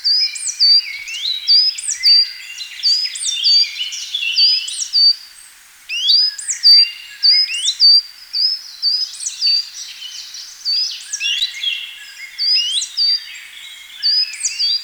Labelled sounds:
Coal Tit (Periparus ater)
- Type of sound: call